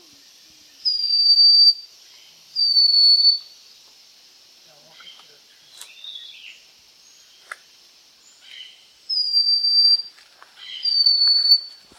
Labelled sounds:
Southern Nightingale-Wren (Microcerculus marginatus)
- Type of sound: song
- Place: Wilson Botanical Garden, Las Cruces, Puntaneras, Costa Rica
- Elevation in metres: 1200
- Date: 2014-03-26 08:00